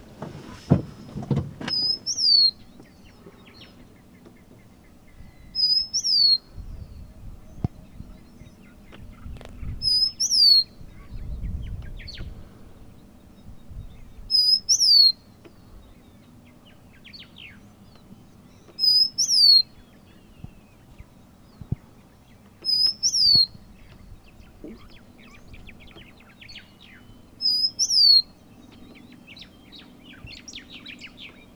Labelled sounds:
Rufous-naped Lark (Mirafra africana)
- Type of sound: call